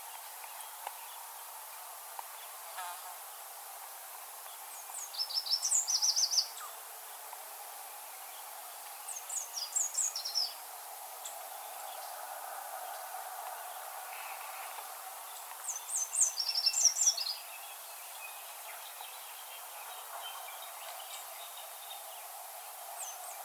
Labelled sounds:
Red Warbler (Cardellina rubra)